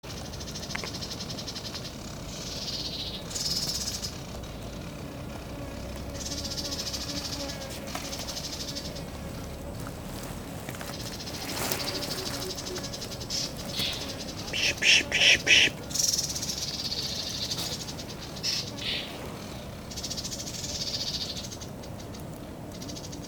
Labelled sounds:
Burmese Shrike (Lanius collurioides)
- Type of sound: alarm call
- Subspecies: nigricapillus
- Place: Krông Bông, Đắk Lắk, Vietnam
- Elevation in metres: 650
- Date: 2015-12-29 08:00